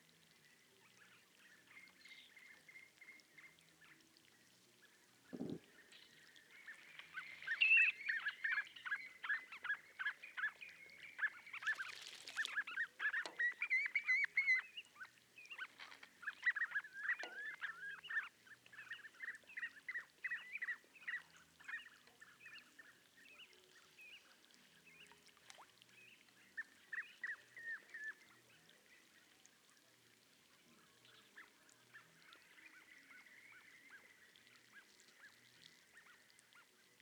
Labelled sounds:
Common Ringed Plover (Charadrius hiaticula)